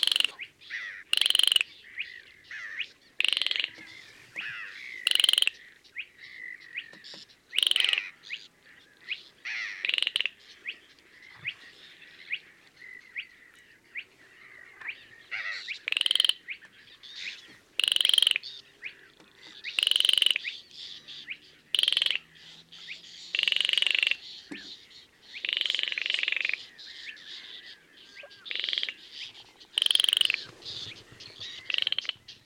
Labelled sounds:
Baillon's Crake (Zapornia pusilla)
- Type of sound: song